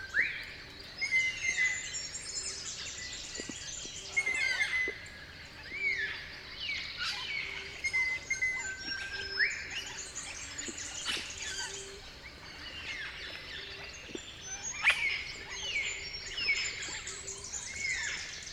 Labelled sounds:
Crimson Rosella (Platycercus elegans)
- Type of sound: call